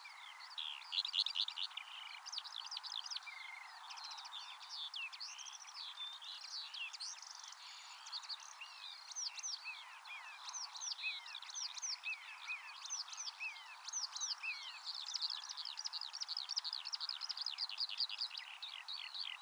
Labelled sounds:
Eurasian Skylark (Alauda arvensis)
- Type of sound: song